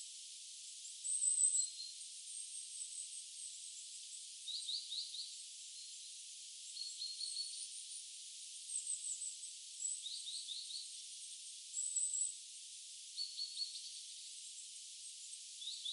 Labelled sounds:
Goldcrest (Regulus regulus)
- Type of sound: call